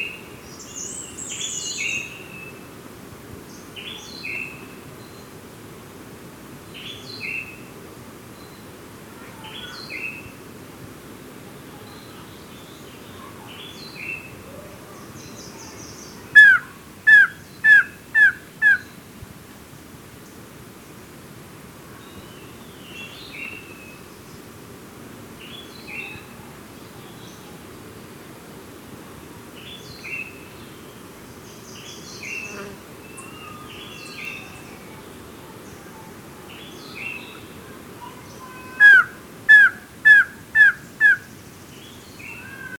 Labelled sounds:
Uniform Antshrike (Thamnophilus unicolor)
- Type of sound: song